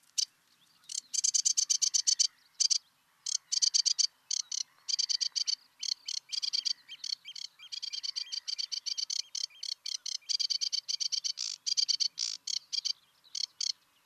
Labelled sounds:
Sedge Warbler (Acrocephalus schoenobaenus)
- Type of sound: song